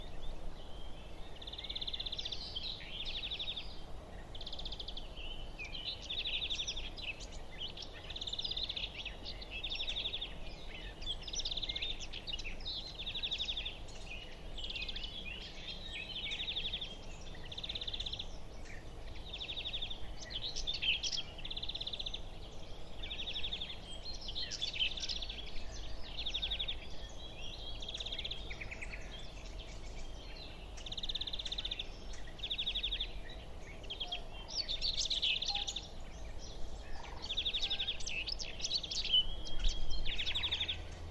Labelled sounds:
European Greenfinch (Chloris chloris)
- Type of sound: call
- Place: Altmarkkreis Salzwedel (near Klötze), Sachsen-Anhalt, Germany
- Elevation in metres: 60
- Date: 2021-05-03 06:35